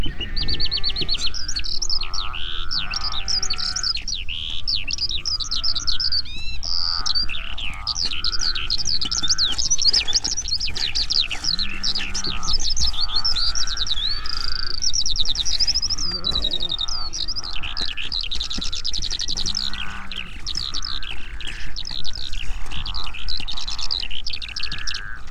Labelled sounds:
Eurasian Skylark (Alauda arvensis)
- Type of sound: song
- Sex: male
- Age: adult
- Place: Högönö-Taranaiin-Hüree, Rashaant, Bulgan, Mongolia
- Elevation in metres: 1300
- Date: 2023-06-01 17:28